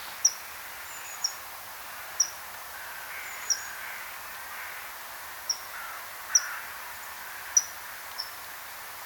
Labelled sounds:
Common Kingfisher (Alcedo atthis)
- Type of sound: call
- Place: Zagreb, City of Zagreb, Croatia
- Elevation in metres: 110
- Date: 2022-12-11 11:30